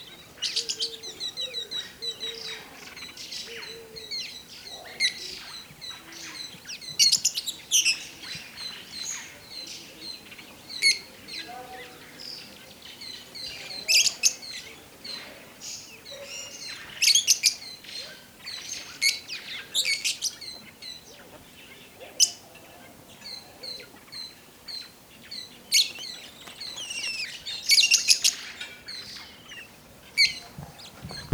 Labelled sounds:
Grey-capped Social Weaver (Pseudonigrita arnaudi)
- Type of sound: call, song
- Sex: female, male
- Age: adult
- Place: Kimana, Loitokitok, Kajiado County, Kenya
- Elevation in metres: 1200
- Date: 2023-06-18 07:00